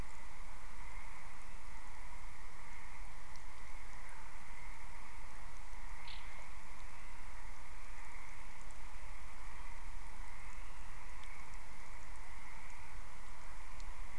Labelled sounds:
Baillon's Crake (Zapornia pusilla)
- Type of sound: nocturnal flight call
- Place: Arrondissement d'Arles (near Arles), Bouches-du-Rhone, Provence-Alpes-Côte d'Azur, France
- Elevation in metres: 0
- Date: 2024-04-02 02:00